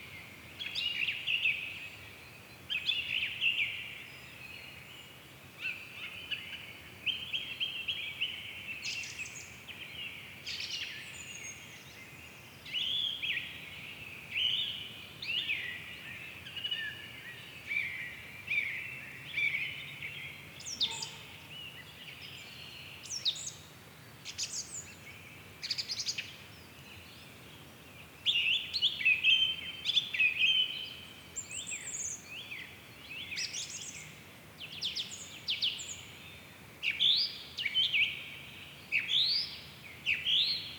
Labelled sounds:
Song Thrush (Turdus philomelos)
- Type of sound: song